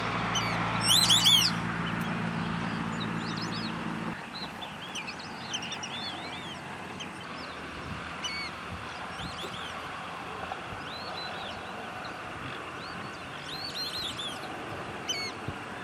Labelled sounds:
White-faced Whistling Duck (Dendrocygna viduata)
- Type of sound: flight call, song
- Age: adult
- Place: Embrapa Arroz-Feijão, Goianira, Goiás, Brazil
- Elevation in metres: 750
- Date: 2022-12-29 9:09
- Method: in the hand